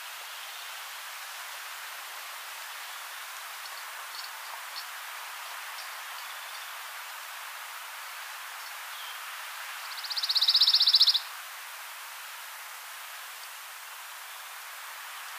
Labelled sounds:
Pine Warbler (Setophaga pinus)
- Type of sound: song